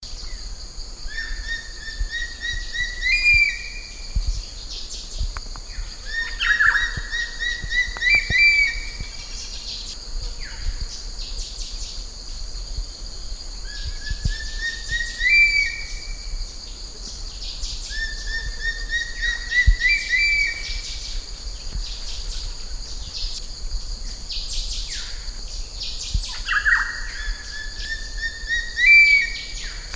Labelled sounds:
Changeable Hawk-Eagle (Nisaetus cirrhatus)
- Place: Huai Kha Khaeng Wildlife Sanctuary (near Tambon Rabam), Amphoe Lan Sak, Chang Wat Uthai Thani, Thailand
- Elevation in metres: 200
- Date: 2019-09-09 09:00